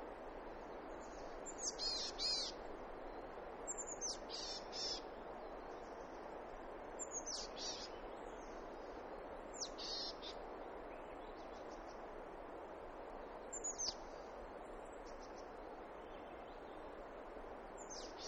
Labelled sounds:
Boreal Chickadee (Poecile hudsonicus)
- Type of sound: call